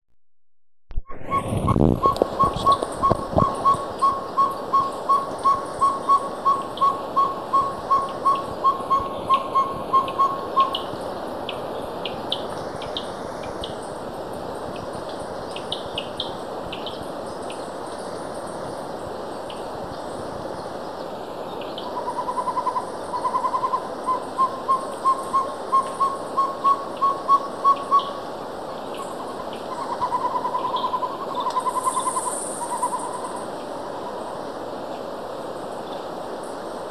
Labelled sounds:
Costa Rican Pygmy Owl (Glaucidium costaricanum)
- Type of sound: song
- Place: Sendero Los Quetzales, Chiriqui Province, Panama
- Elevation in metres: 2200
- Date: 2011-03-02 11:00
- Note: After Playback, at end a second bird joins in